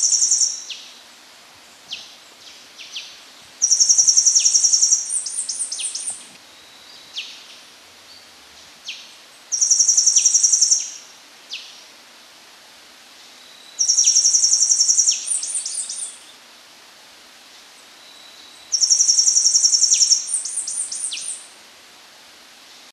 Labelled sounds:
Temminck's Seedeater (Sporophila falcirostris)
- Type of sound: song